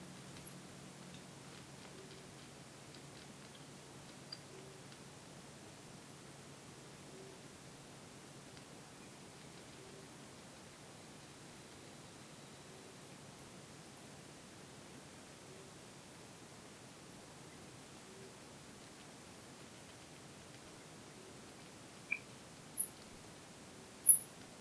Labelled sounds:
Long-eared Owl (Asio otus)
- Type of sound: song
- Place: Hoya de Huesca/Plana de Uesca (near Agüero), Huesca, Aragón, Spain
- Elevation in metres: 650
- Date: 2021-04-15 00:30
- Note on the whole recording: Noise-reduction -25db Normalized -2db